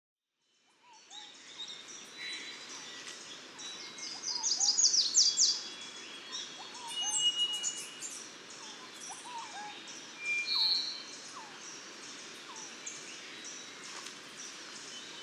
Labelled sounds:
Slate-throated Whitestart (Myioborus miniatus)
- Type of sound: song
- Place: Finca Lerida, Panama
- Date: 2015-03-04 09:00